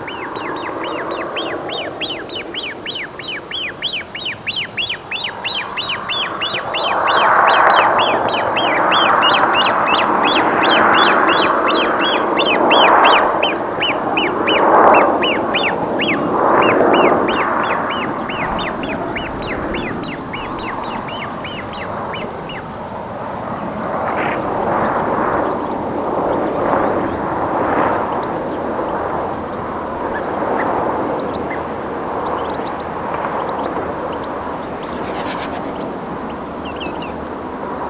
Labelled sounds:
Great Crested Grebe (Podiceps cristatus)
- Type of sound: call